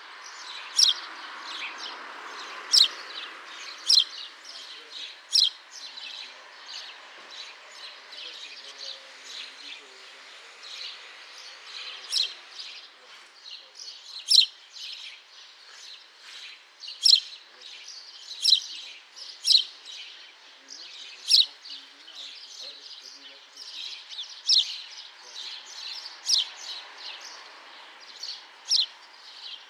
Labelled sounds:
Italian Sparrow (Passer italiae)